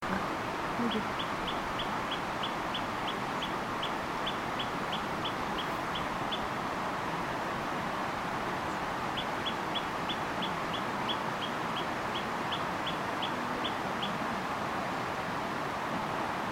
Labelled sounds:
Smoke-colored Pewee (Contopus fumigatus)
- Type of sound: song
- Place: Alto de San Miguel, Caldas, Antioquia, Colombia
- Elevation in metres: 2400
- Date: 2015-12-19 12:30
- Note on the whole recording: Vocaliza mientras ejecuta salidas aéreas y regresa a la percha, luego vocaliza desde la percha. Grabación no editada, se inicio cuando ya había iniciado el canto